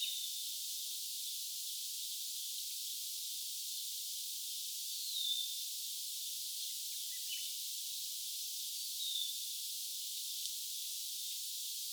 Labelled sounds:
Spot-throat (Modulatrix stictigula)
- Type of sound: call